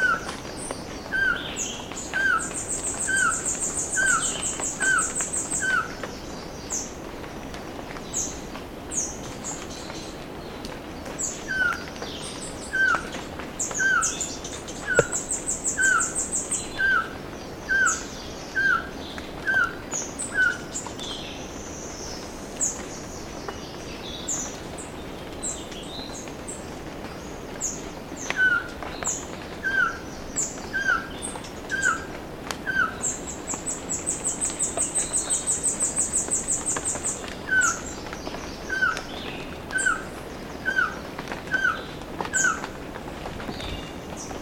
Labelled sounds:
Masked Trogon (Trogon personatus)